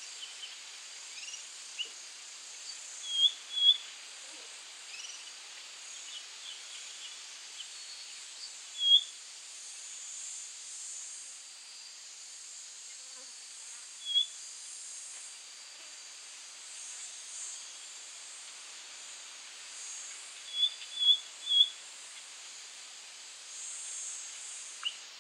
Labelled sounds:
Western Black-headed Batis (Batis erlangeri)
- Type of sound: song